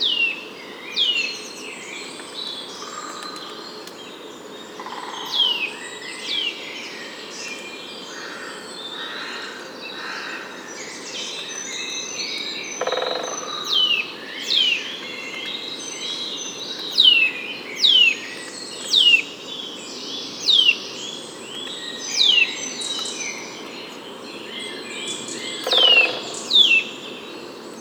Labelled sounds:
Eurasian Nuthatch (Sitta europaea)
- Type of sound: song